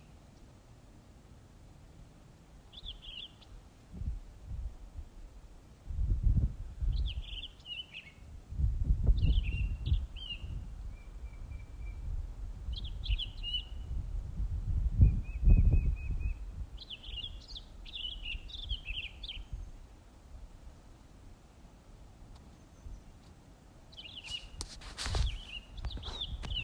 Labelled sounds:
Townsend's Solitaire (Myadestes townsendi)
- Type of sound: song